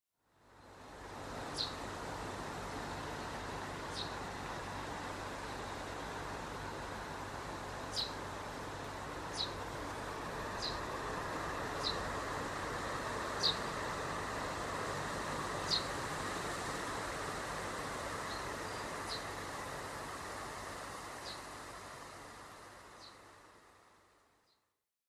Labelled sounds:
Common Chaffinch (Fringilla coelebs)
- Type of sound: begging call
- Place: Parque do Bom Jesus (near Braga), Braga, Braga, Portugal
- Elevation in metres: 400
- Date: 2020-05-25 8:17